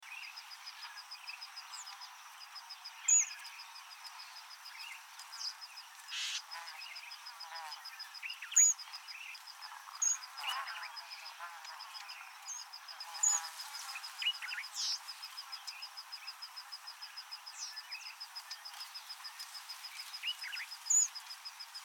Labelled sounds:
Yellow-bellied Waxbill (Coccopygia quartinia)
- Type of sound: call
- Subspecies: kilimensis
- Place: Del Monte Estate (south), Thika, Kenya
- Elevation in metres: 1450
- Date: 2016-11-05 13:00